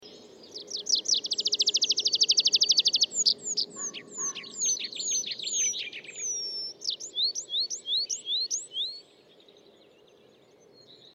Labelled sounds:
Tree Pipit (Anthus trivialis)
- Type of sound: song
- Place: Wealden District (near Nutley), East Sussex, England, United Kingdom
- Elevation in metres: 200
- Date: 2017-04-16 06:30